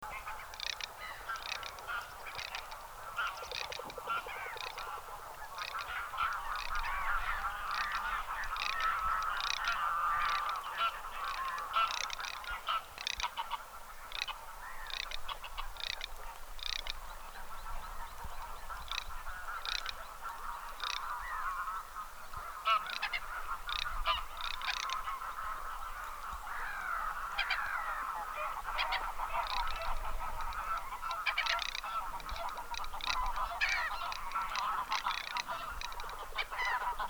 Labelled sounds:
Garganey (Spatula querquedula)
- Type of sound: call
- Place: Hortobágy, Balmazújvárosi, Hajdu-Bihar, Hungary
- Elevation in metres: 90
- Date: 2008-03-23 12:00
- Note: A small group swimming close to reeds